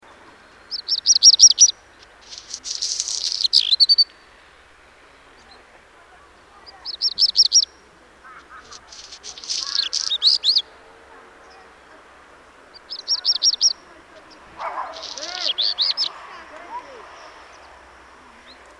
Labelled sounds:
Black Redstart (Phoenicurus ochruros)
- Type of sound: song
- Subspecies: gibraltariensis
- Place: Bóbrka, Bieszczady Mountains, Poland
- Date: 2012-09-29 17:30